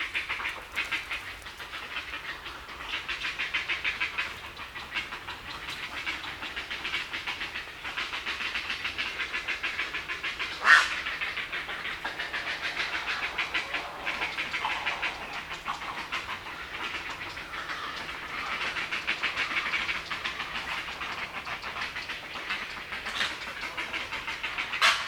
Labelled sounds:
Grey Heron (Ardea cinerea)